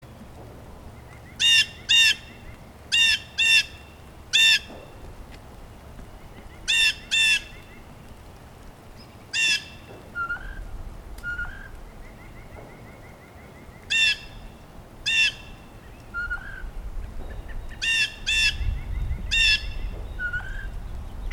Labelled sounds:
Blue Jay (Cyanocitta cristata)
- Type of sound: call
- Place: Oyster Bay, Nassau, New York, United States
- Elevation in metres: 10
- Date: 2016-04-09 09:00